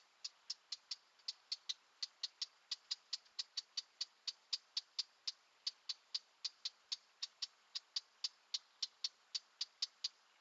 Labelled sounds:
Thick-billed Warbler (Arundinax aedon)
- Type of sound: call